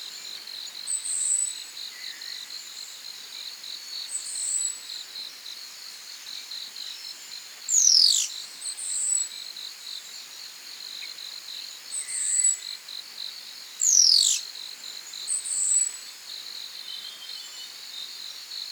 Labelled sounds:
Long-tailed Bush Warbler (Locustella caudata)